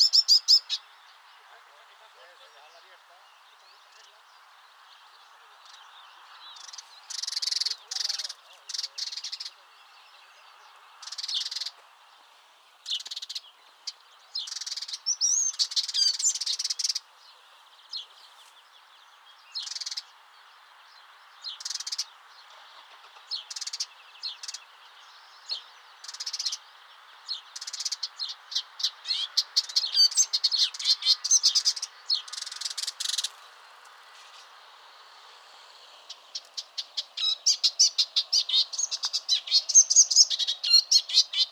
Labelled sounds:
Western Olivaceous Warbler (Iduna opaca)